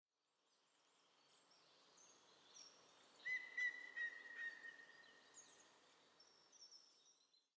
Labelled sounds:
Grey-headed Woodpecker (Picus canus)
- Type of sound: song
- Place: Arrondissement de Sarrebourg-Château-Salins (near Guermange), Moselle, Grand Est, France
- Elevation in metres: 240
- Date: 2023-04-08 16:00